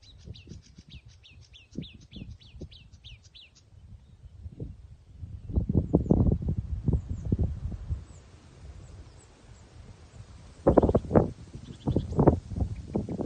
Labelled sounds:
Marsh Warbler (Acrocephalus palustris)
- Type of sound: song